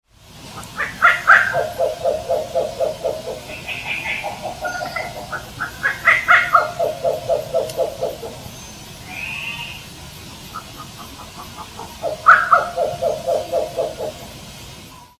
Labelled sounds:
Rufous-legged Owl (Strix rufipes)
- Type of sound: song
- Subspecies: rufipes
- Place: Parque Nacional La Campana, Chile
- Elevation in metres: 500
- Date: 2013-07-17 02:00
- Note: Canto de Strix rufipes rufipes, grabado en el Parque Nacional La Campana, Región de Valparaíso, Chile. De hábitos nocturnos, se puede escuchar en la madrugada